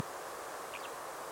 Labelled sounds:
Eurasian Skylark (Alauda arvensis)
- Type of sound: flight call
- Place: Maarn, Utrechtse Heuvelrug, Utrecht, Netherlands
- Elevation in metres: 10
- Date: 2018-03-05 02:00